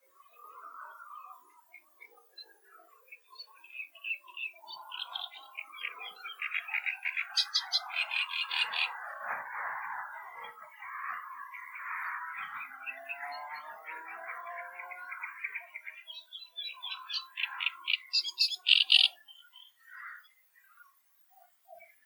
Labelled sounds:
Great Reed Warbler (Acrocephalus arundinaceus)
- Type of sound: song
- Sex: male
- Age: adult
- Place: Gmina Podegrodzie (near Stadła), nowosądecki, Małopolskie, Poland
- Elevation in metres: 300
- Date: 2021-05-21 13:00